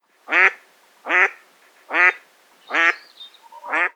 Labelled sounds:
Yellow-billed Duck (Anas undulata)
- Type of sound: call
- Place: Klerksdorp, Southern DC, North West, South Africa
- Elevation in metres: 1500
- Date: 2019-09-01 06:30
- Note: Calling from wetland in the dark